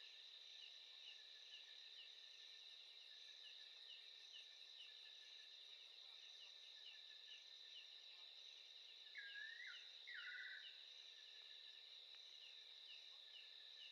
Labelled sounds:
Black-shouldered Nightjar (Caprimulgus nigriscapularis)
- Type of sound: song